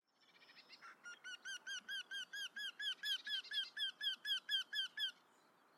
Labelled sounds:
Eurasian Wryneck (Jynx torquilla)
- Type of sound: song
- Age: adult
- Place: Kudowa-Zdrój, Powiat kłodzki, Dolnośląskie, Poland
- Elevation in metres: 360
- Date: 2023-05-10 8:40
- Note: meadow with shrubs; such as XC800443